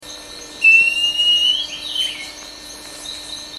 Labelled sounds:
Northern Schiffornis (Schiffornis veraepacis)
- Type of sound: song
- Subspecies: dumicola
- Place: Cerro Gaital, Anton, Cocle, Panama
- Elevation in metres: 900
- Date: 2005-07-17 9:00
- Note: single song phrase